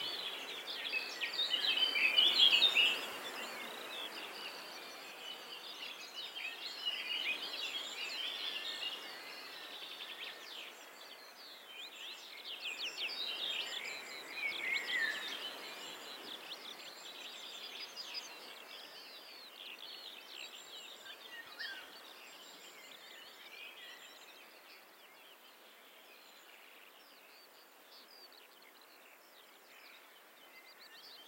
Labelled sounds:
Eurasian Skylark (Alauda arvensis)
- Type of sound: song
- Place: Bobingen / Schwettinger -in Bayern, Germany
- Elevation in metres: 516
- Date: 2019-05-23 09:00